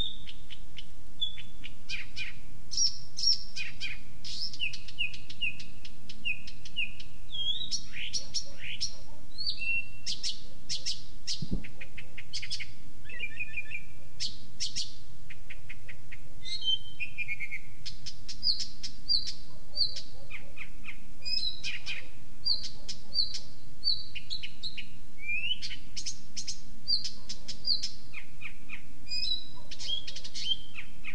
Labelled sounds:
Blyth's Reed Warbler (Acrocephalus dumetorum)
- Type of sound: song